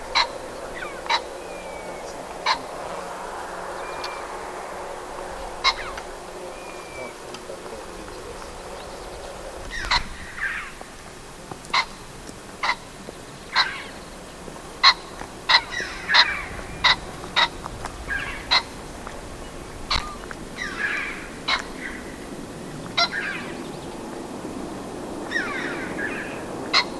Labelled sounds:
Common Pheasant (Phasianus colchicus)
- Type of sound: call
- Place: Xining, Qinghai, China
- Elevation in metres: 2600
- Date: 2014-07-01 16:00